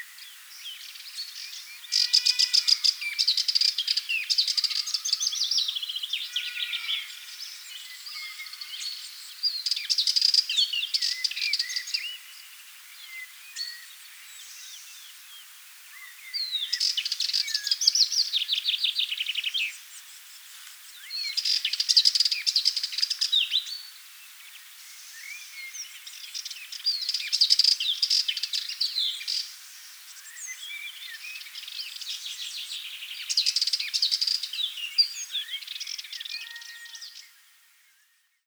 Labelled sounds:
Sardinian Warbler (Curruca melanocephala)
- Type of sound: song